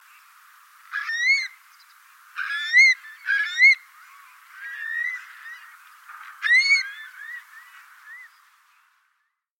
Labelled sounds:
Eurasian Curlew (Numenius arquata)
- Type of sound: flight call
- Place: Chablais de Cudrefin, VD, Switzerland
- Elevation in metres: 420
- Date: 2014-09-19 07:30